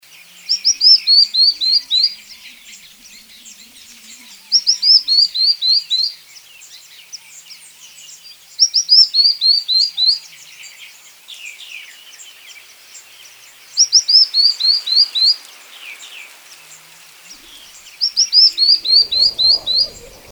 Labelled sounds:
Tropical Gnatcatcher (Polioptila plumbea)
- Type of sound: song
- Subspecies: plumbiceps
- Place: Araya Peninsula, Sucre, Venezuela
- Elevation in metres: 30
- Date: 2002-05-03 06:30